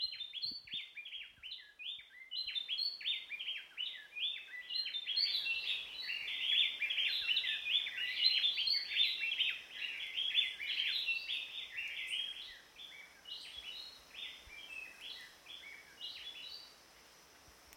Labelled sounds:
Grey-breasted Wood Wren (Henicorhina leucophrys)
- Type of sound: song
- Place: Selvatura, Monteverde, Provincia de Guanacaste, Costa Rica
- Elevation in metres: 1600
- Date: 2019-02-15 12:23